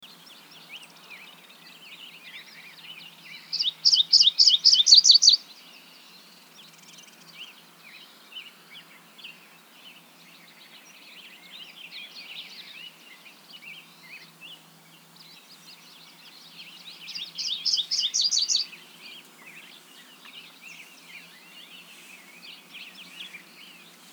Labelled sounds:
MacGillivray's Warbler (Geothlypis tolmiei)
- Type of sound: song
- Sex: male
- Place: Cheyenne Mountain State Park, El Paso County, Colorado, United States
- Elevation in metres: 2000
- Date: 2017-06-02 06:06